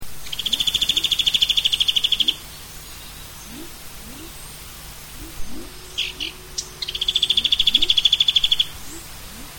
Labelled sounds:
Trilling Gnatwren (Ramphocaenus melanurus)
- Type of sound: song
- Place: Parque do Zizo, Sao Paulo State, Brazil
- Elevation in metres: 630
- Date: 2005-11-20 11:20